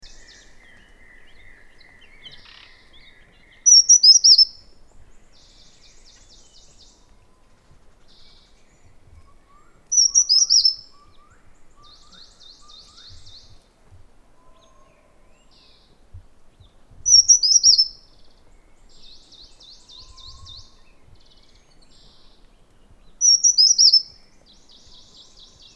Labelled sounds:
Chestnut-headed Tesia (Cettia castaneocoronata)
- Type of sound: song
- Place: Bhulkan, Chamoli, Uttarakhand, India
- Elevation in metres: 2900
- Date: 2015-04-05 17:00